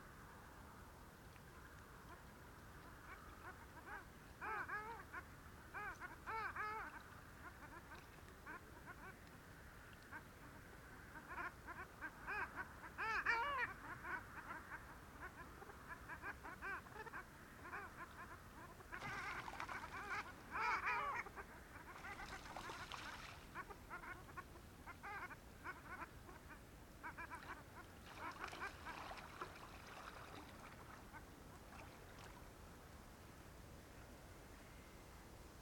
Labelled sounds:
Long-tailed Duck (Clangula hyemalis)
- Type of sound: call
- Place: Gdańsk, Gdańsk, Pomorskie, Poland
- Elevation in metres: 0
- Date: 2022-01-19 11:22
- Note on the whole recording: Large river mouth. Recorder Zoom H1n. No edit